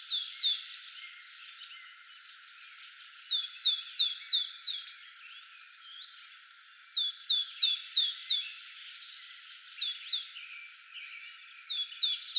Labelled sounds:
Great Tit (Parus major)